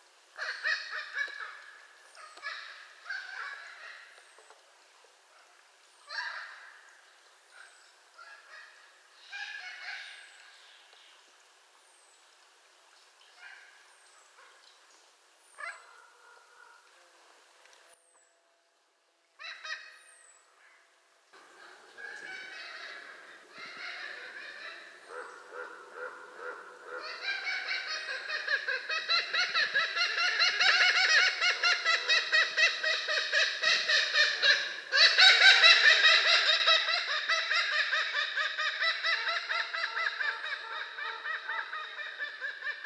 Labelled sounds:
Thick-billed Parrot (Rhynchopsitta pachyrhyncha)
- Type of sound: call